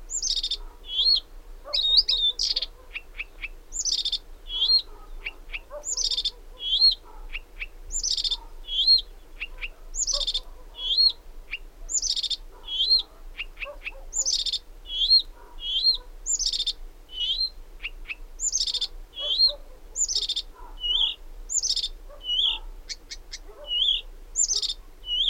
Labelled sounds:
Blyth's Reed Warbler (Acrocephalus dumetorum)
- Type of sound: song